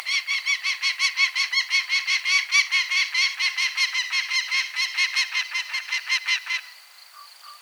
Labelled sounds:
Prairie Falcon (Falco mexicanus)
- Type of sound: alarm call, call
- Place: Rock Creek, Gilliam County, Oregon, United States
- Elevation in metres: 220
- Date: 2022-05-28 10:13